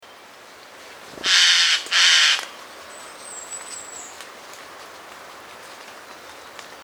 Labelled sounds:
Eurasian Jay (Garrulus glandarius)
- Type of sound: call
- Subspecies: pekingensis
- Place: Emei Feng summit, China
- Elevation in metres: 1500
- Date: 2019-05-19 18:00